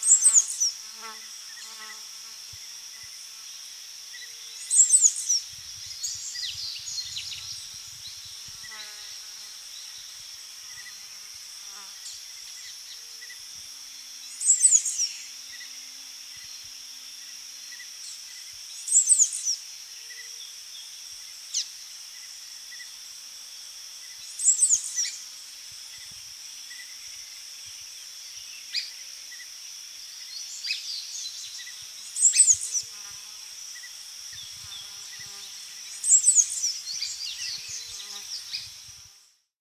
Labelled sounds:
Dull-colored Grassquit (Asemospiza obscura)
- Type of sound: song